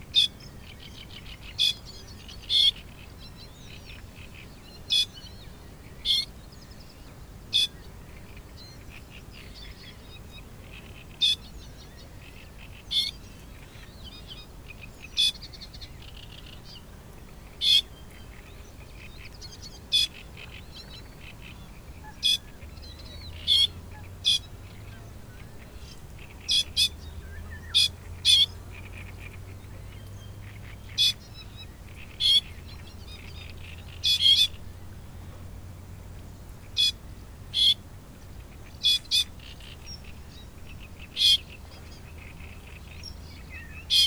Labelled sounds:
Great Reed Warbler (Acrocephalus arundinaceus)
- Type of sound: begging call